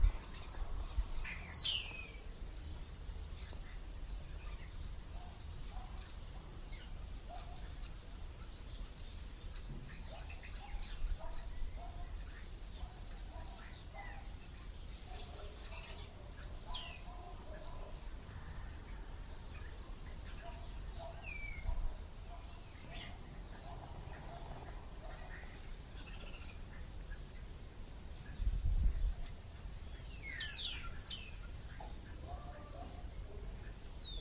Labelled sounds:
Spotless Starling (Sturnus unicolor)